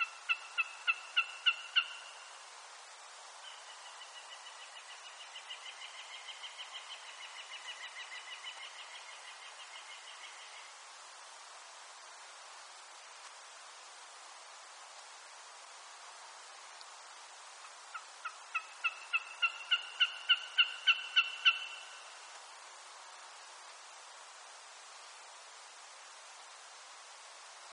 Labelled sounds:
Wilson's Snipe (Gallinago delicata)
- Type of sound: call